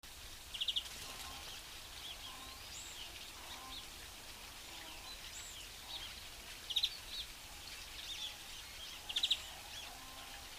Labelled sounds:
European Greenfinch (Chloris chloris)
- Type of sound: call, flight call
- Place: arroyo algarbe, hinojos, huelva, andalucía, Spain
- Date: 2015-12-10